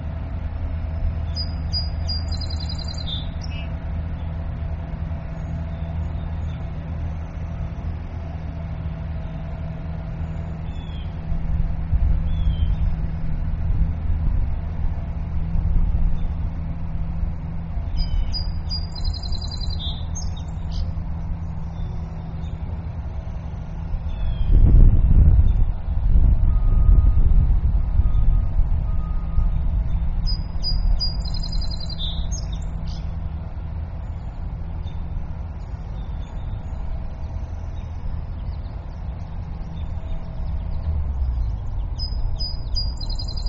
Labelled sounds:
Song Sparrow (Melospiza melodia)
- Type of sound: song